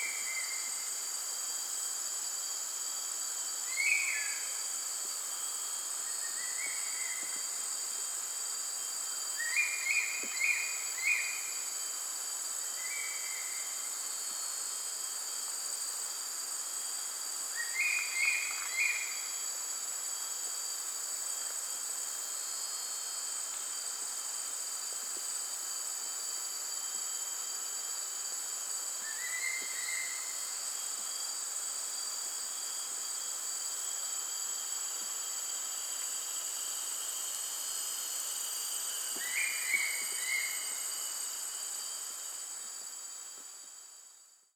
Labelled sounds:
Crested Serpent Eagle (Spilornis cheela)
- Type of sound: flight call
- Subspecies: malayensis
- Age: adult
- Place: Mersing (near Kahang), Johor, Malaysia
- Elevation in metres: 260
- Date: 2022-07-31 11:30